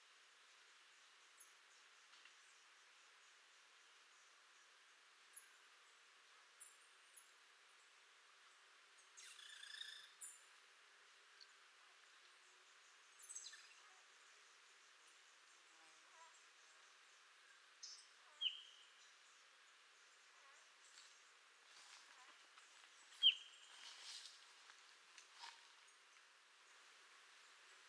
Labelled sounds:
Guatemalan Tyrannulet (Zimmerius vilissimus)
- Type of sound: call